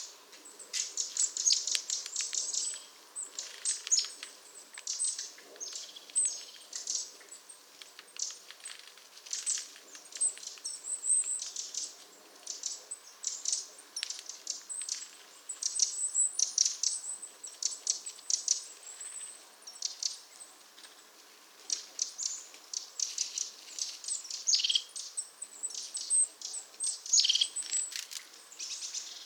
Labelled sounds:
European Crested Tit (Lophophanes cristatus)
- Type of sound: call
- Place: Egmond-Binnen, Bergen, North Holland, Netherlands
- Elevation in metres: 20
- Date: 2019-11-10 9:21